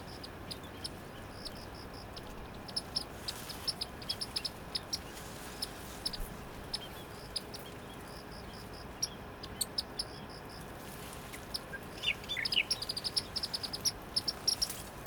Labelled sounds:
Indian Silverbill (Euodice malabarica)
- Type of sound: call
- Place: Taiwan, Tainan City
- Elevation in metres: 40
- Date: 2020-12-12 08:35